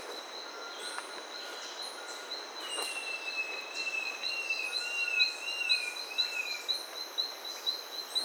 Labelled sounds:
Cinereous Mourner (Laniocera hypopyrra)
- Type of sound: song
- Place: Serranía Sadiri, Madidi NP, La Paz, Bolivia
- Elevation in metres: 800
- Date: 2017-11-09 17:30
- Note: Sounds like a Schiffornis but not sure. Any takers? Amplified, high-pass 350 Hz. ID Dan Lane